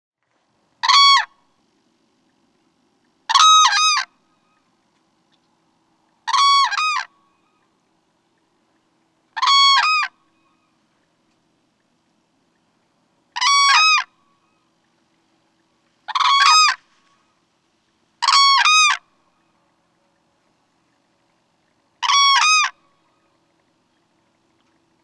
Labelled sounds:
Black-necked Crane (Grus nigricollis)
- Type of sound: call
- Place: Marshes north of Maduo, Qinghai, China
- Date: 2019-07-11 17:30
- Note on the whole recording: Calls of a pair